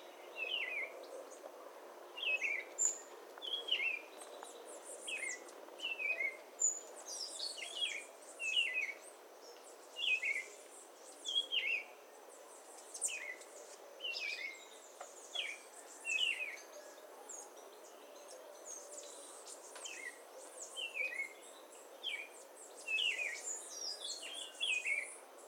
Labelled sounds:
Buff-throated Saltator (Saltator maximus)